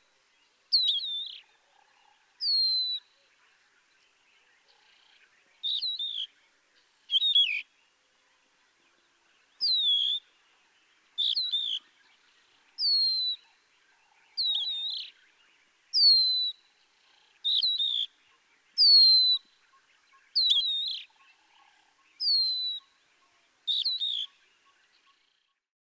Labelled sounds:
Sooty Chat (Myrmecocichla nigra)